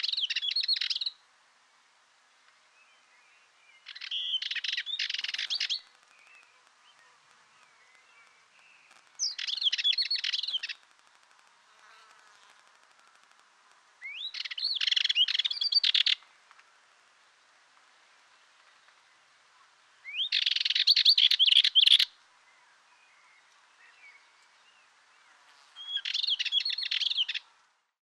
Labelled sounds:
Dartford Warbler (Curruca undata)
- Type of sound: song